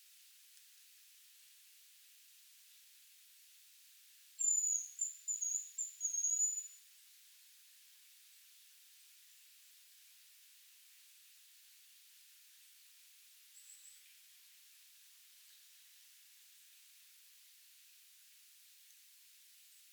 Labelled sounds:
Hazel Grouse (Tetrastes bonasia)
- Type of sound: song